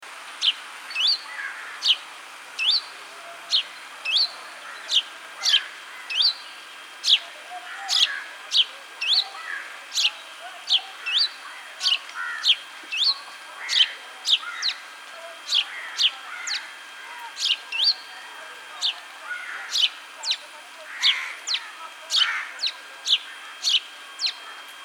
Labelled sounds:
House Sparrow (Passer domesticus)
- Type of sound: call
- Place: Wete, North Pemba Region, Tanzania
- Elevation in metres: 10
- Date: 2017-10-18 14:04